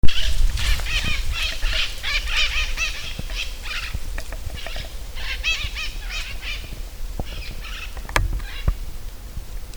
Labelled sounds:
White-eyed Parakeet (Psittacara leucophthalmus)
- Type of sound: flight call
- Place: Iretama, Paraná, Brazil
- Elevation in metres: 595
- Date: 2010-08-10 15:30